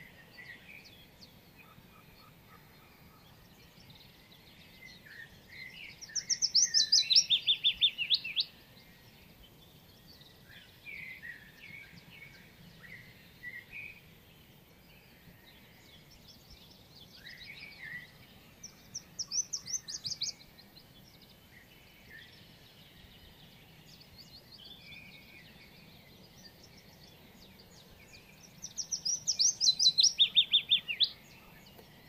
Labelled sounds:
Willow Warbler (Phylloscopus trochilus)
- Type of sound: song